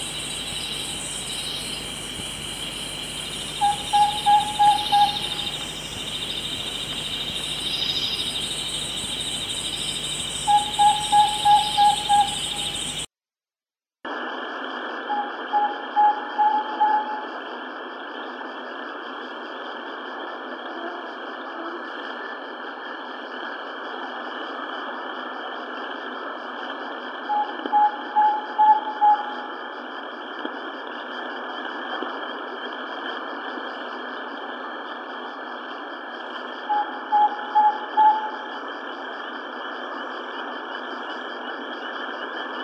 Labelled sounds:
Rainforest Scops Owl (Otus rutilus)
- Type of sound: song